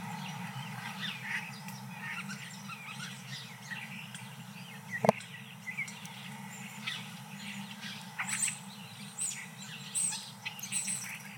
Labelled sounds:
Common Starling (Sturnus vulgaris)